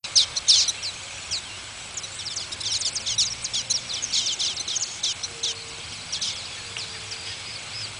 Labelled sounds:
Common Waxbill (Estrilda astrild)
- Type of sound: song
- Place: Rio do Sul, Rio do Sul, Santa Catarina, Brazil
- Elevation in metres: 360
- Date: 2011-08-07 09:19